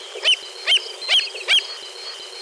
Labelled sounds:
American Avocet (Recurvirostra americana)
- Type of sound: song
- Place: Pawnee National Grassland, Colorado, United States
- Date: 1999-07-07